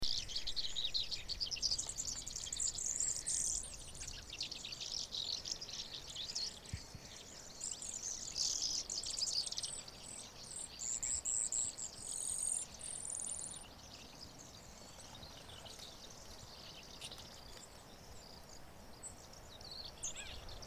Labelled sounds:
Brewer's Sparrow (Spizella breweri)
- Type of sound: song
- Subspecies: breweri
- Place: San Simon Cienega, Cochise County, Arizona, United States
- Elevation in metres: 1100
- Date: 2008-09-21 07:55
- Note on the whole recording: song of wintering birds (or migrants)